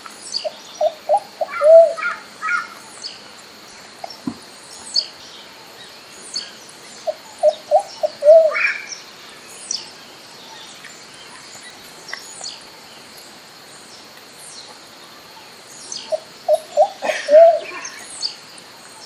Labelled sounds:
Plumbeous Pigeon (Patagioenas plumbea)
- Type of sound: song
- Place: Fazenda Grotão, Planaltina, Brasilia, Distrito Federal, Brazil
- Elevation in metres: 1000
- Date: 2022-04-09 6:45